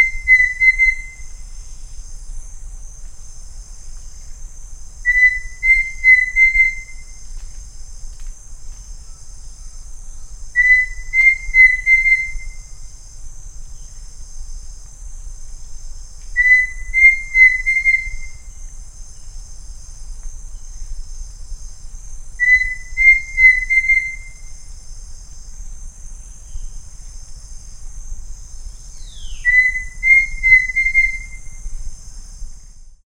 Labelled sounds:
Pavonine Cuckoo (Dromococcyx pavoninus)
- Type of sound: song